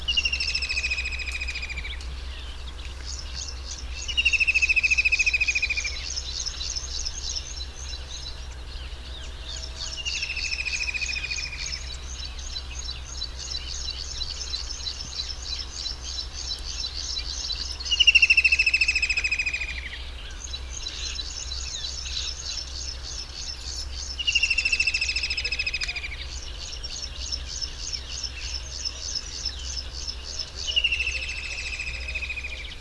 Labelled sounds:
White-throated Kingfisher (Halcyon smyrnensis)
- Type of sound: song
- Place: Emek Hulah, Tzfat, North District, Israel
- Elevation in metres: 60
- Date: 2019-03-26 09:00